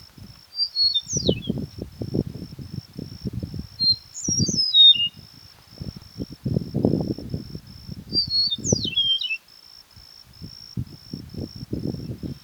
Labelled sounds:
Eastern Meadowlark (Sturnella magna)
- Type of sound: song
- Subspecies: argutula
- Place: Kissimmee Prairie Preserve, Okeechobee, Florida, United States
- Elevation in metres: 20
- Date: 2017-03-22 11:00
- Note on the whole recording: Natural vocalizations Recorded using Nokia Lumia 635 with Audio Recorder HiFi app; edited with Audacity: high-pass filter, noise reduction, and volume amplification. Clear skies, light wind, 30°C